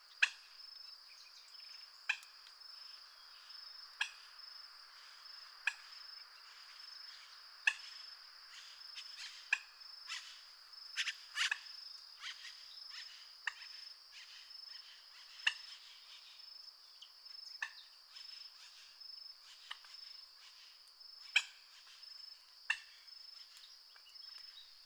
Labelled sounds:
Common Gallinule (Gallinula galeata)
- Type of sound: call